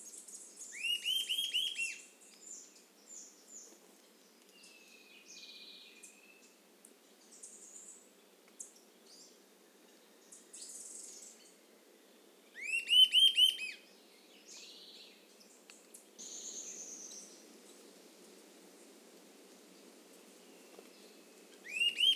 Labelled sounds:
Sibilant Sirystes (Sirystes sibilator)
- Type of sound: song
- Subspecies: sibilator
- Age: adult
- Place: Lagoa Suja, Brazil
- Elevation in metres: 1000
- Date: 2020-10-22 8:00